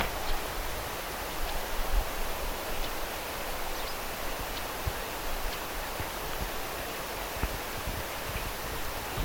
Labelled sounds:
Eurasian Tree Sparrow (Passer montanus)
- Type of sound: call, flight call
- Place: Gmina Mirsk (near Mirsk), lwówecki, Dolnośląskie, Poland
- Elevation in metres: 360
- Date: 2020-12-17 13:00
- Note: Habitat: fields and meadsows. 2 birds? Some flight call on first plan and some call (accidentally recorded) in 0:03 - 0:04 (Motacilla alba?)